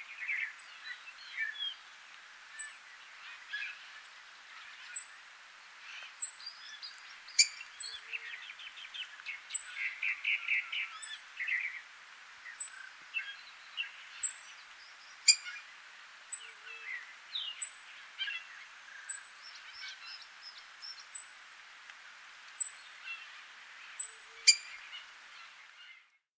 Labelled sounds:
Golden Grosbeak (Pheucticus chrysogaster)
- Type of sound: call